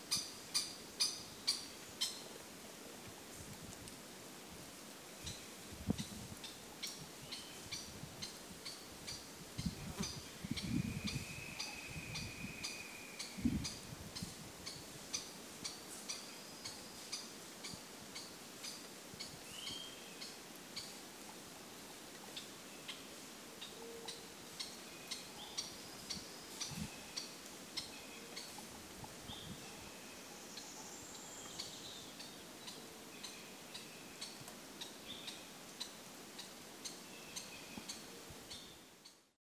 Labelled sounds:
Streaked Flycatcher (Myiodynastes maculatus)
- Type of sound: call